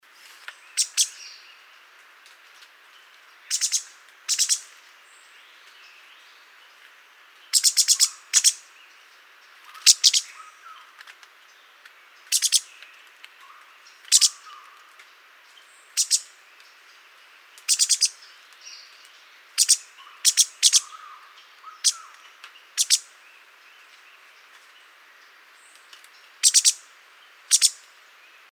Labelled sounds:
Star-throated Antwren (Rhopias gularis)
- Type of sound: call
- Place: Parque do Zizo, Sao Paulo state, Brazil
- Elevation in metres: 700
- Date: 2006-11-10 07:05